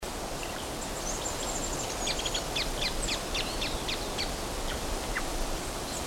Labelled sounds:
White-throated Tyrannulet (Mecocerculus leucophrys)
- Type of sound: call
- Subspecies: notatus
- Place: Finca La Selva (Quebrada San Jose), sobre Toche, Cajamarca, Tolima, Colombia
- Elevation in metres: 2600
- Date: 1998-07-13 07:15
- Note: Too Piranga rubidiceps